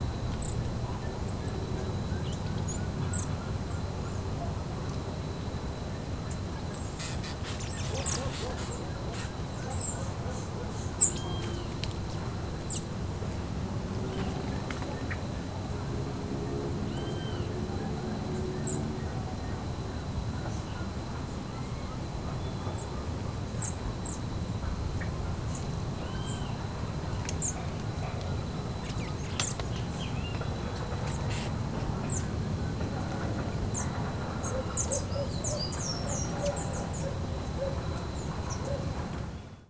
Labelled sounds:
Blue Dacnis (Dacnis cayana)
- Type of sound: call
- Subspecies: paraguayensis
- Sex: female
- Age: adult
- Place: Serra dos Cocais, Valinhos, São Paulo, Brazil
- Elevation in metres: 800
- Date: 2020-06-13 08:30